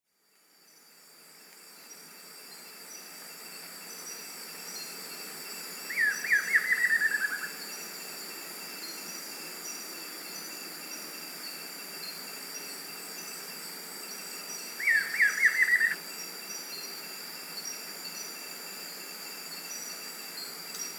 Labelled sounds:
Amazonian Barred Woodcreeper (Dendrocolaptes certhia)
- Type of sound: dawn chorus song, song
- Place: Ilhas Lago Balbina, Brazil
- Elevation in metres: 40
- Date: 2016-09-12 05:25
- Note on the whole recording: The recording was amplify, and the background was filtered